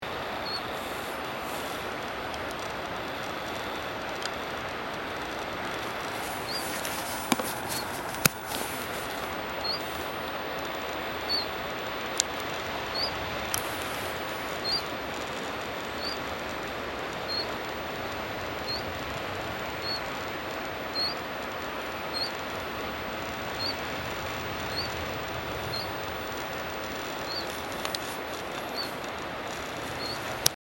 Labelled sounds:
Common Chiffchaff (Phylloscopus collybita)
- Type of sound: call
- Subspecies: tristis
- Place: Kõrgessaare Parish, Hiiumaa, Estonia
- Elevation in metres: 20
- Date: 2013-11-02 10:00
- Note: ID confirmed by A.Dean and M.Robb. Includes so-called plastic calls